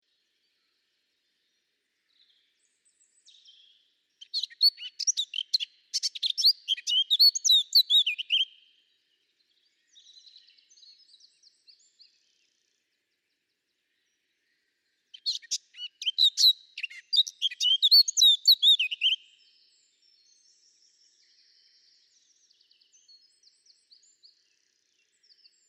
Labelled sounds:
Eurasian Blackcap (Sylvia atricapilla)